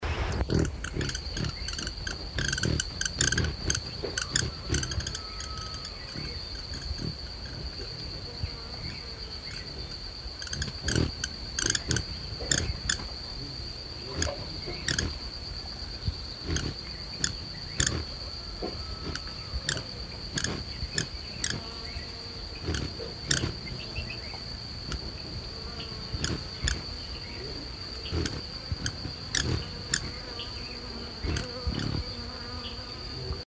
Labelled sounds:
Amazilia Hummingbird (Amazilis amazilia)
- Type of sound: call
- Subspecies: azuay
- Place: Azuay: upper Yunguilla Valley, Ecuador
- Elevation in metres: 1650
- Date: 2005-03-10 18:20